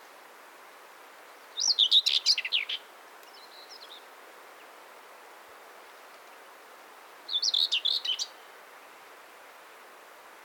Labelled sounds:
Common Whitethroat (Curruca communis)
- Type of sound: song